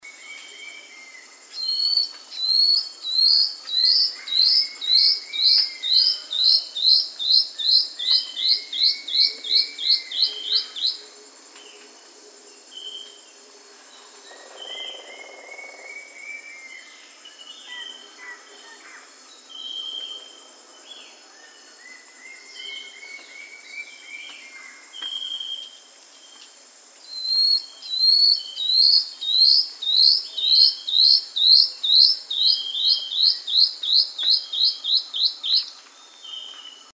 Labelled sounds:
Plain-throated Antwren (Isleria hauxwelli)
- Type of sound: song
- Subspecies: suffusa
- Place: Allpahuayo-Mishana Reserve, Loreto, Peru
- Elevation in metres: 150
- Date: 2009-12-29 07:20